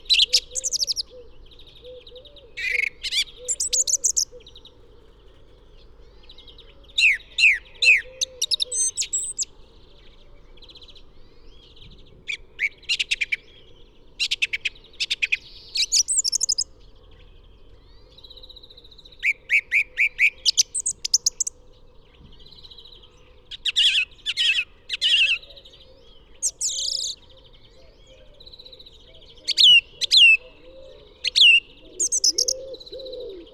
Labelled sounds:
Song Thrush (Turdus philomelos)
- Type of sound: song
- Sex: male
- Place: Ryedale District (near Helperthorpe), North Yorkshire, England, United Kingdom
- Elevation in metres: 80
- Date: 2014-03-26 05:44